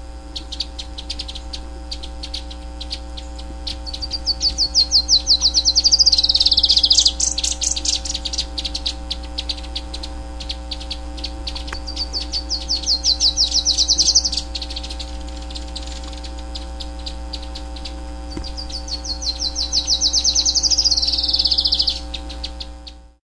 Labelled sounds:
Pale-legged Warbler (Myiothlypis signata)